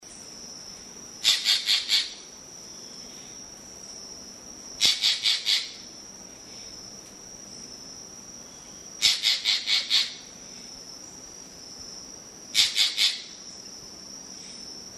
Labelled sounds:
Inca Jay (Cyanocorax yncas)
- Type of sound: call
- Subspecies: yncas
- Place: Sector Colibrí, Cordillera del Cóndor (Zamora Chinchipe), Ecuador
- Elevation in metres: 1400
- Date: 2012-11-09 17:00